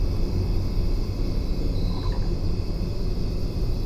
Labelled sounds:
Black-billed Cuckoo (Coccyzus erythropthalmus)
- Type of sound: nocturnal flight call
- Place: Elkins Park, PA, United States
- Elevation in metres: 60
- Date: 2014-08-19 04:16